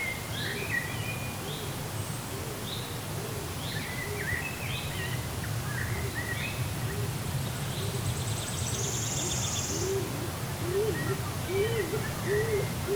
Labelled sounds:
Stock Dove (Columba oenas)
- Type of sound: song